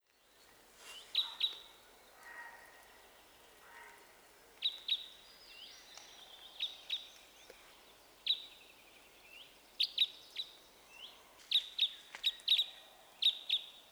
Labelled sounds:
Red Crossbill (Loxia curvirostra)
- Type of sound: flight call
- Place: Kalana, Hiiumaa vald, Hiiu maakond, Estonia
- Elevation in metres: 20
- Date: 2020-05-03 07:00
- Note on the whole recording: Large flock of type n4 and n8